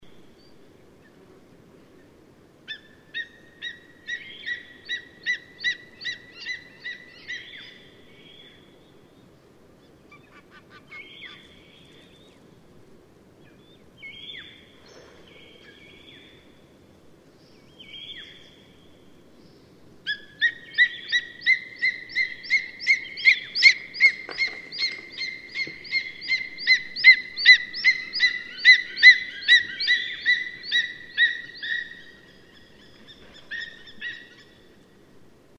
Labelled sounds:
Greater Spotted Eagle (Clanga clanga)
- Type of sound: call
- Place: Wadi Darbat, Dhofar, Oman
- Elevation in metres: 280
- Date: 2014-01-03 16:10
- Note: Same individual as XC371196. Calls of an adult bird sitting in a dead tree in riverine forest. Sex unknown. Recording Equipment: Telinga Pro 7 Stereo Dat Mic, Sounddevices 702